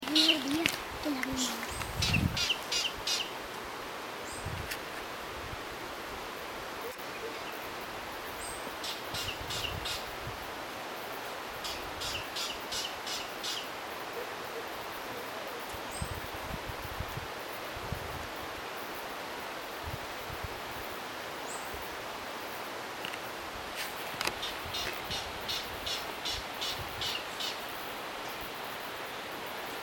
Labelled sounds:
Yellow-backed Oriole (Icterus chrysater)
- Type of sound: call
- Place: El Manzano, Chalatenango, El Salvador
- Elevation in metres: 1200
- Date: 2014-08-09 13:30